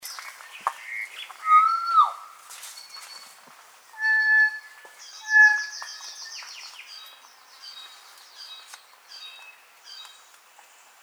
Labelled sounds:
North Island Kokako (Callaeas wilsoni)
- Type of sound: call, song
- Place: Tiritiri Matangi Island, New Zealand
- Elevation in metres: 60
- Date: 2015-11-25 14:30
- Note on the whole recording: Natural vocalizations from one of a pair (unseen at time of recording, but then came into view afterward) in low-stature (<8m) native forest on slope